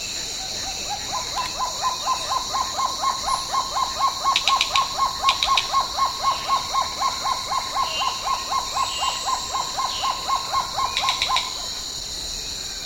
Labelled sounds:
Black-tailed Trogon (Trogon melanurus)